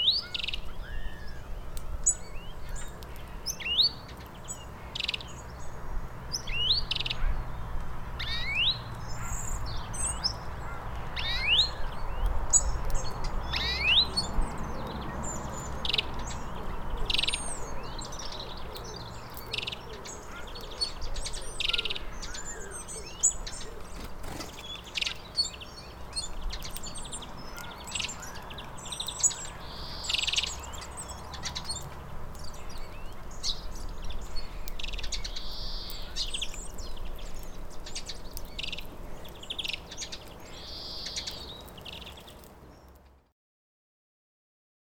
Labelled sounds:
European Greenfinch (Chloris chloris)
- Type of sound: call